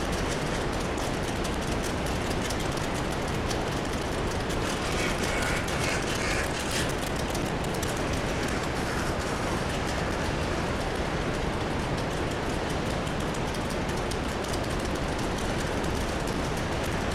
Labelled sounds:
Oilbird (Steatornis caripensis)